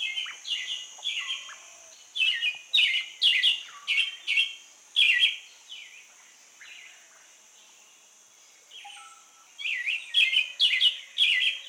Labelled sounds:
Black-billed Thrush (Turdus ignobilis)